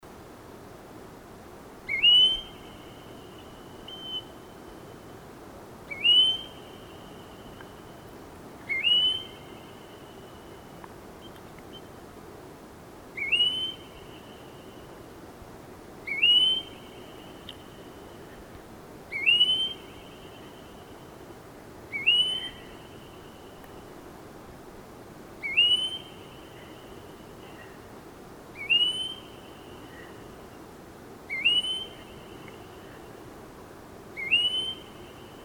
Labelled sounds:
Spectacled Finch (Callacanthis burtoni)
- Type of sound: call
- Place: Greentop, Aru, Kashmir, India
- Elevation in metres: 3370
- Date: 2013-07-20 16:36